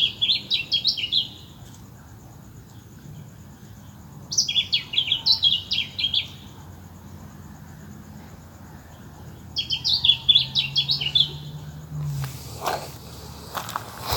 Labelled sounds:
Lemon-bellied Flyrobin (Microeca flavigaster)
- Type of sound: dawn song